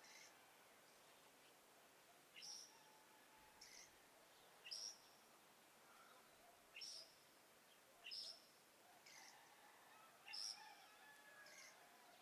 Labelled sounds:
Great Grey Shrike (Lanius excubitor)
- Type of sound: call